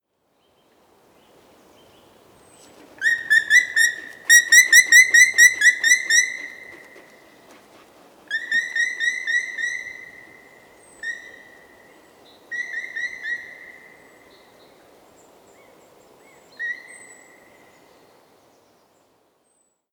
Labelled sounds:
Black Woodpecker (Dryocopus martius)
- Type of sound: flight call
- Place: ROD Browarnik (near Tychy), Tychy, śląskie, Poland
- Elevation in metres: 260
- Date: 2021-02-28 09:50